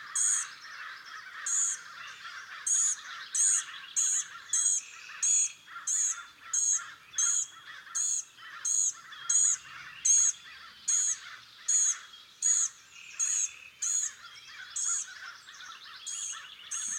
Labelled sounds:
Blue-grey Gnatcatcher (Polioptila caerulea)
- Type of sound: call